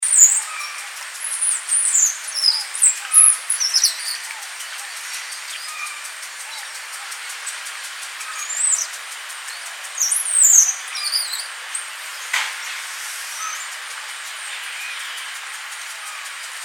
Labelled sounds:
Bronzed Cowbird (Molothrus aeneus)
- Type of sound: call, song
- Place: Hotel Mission los Angeles, Oaxaca City, Oaxaca, Mexico
- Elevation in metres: 1600
- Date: 2016-01-16 09:00
- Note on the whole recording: Natural vocalizations from a group of about 10-20 resting males deep inside a Bouganvillia vine on hotel grounds. Sprinkler and other anthropomophic noises in the background